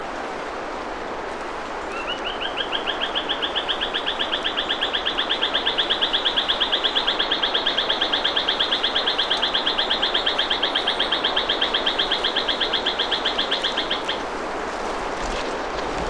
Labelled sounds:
Merida Tapaculo (Scytalopus meridanus)
- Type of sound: song
- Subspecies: fuscicauda
- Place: Dinira National Park, Lara, Venezuela
- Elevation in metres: 2400
- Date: 1997-12-27 06:30
- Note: ID certainty 100%. (Archiv. tape 62 side A track 14 seq. A)